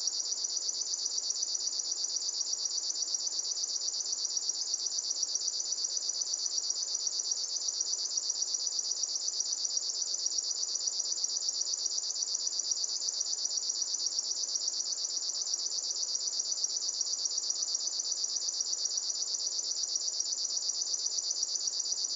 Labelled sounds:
River Warbler (Locustella fluviatilis)
- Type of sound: song